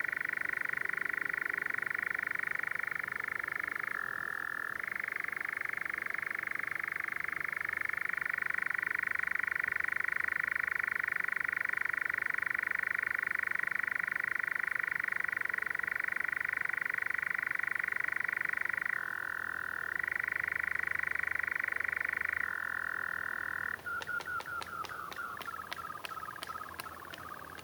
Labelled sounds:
European Nightjar (Caprimulgus europaeus)